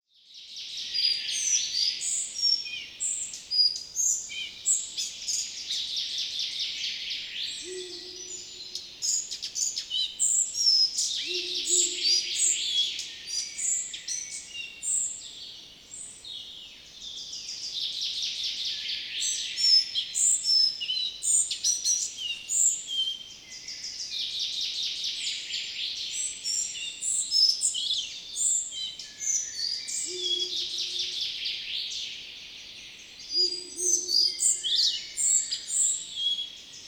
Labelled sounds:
Collared Flycatcher (Ficedula albicollis)
- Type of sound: song
- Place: Osii, Irshavs'kyi district, Zakarpattia Oblast, Ukraine
- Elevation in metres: 1000
- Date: 2023-05-06 05:45